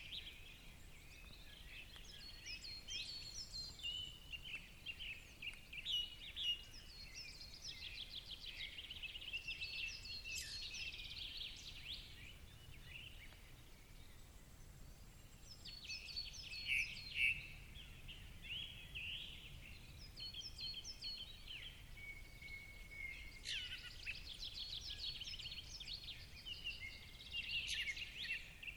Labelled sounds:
Ring Ouzel (Turdus torquatus)
- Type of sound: Song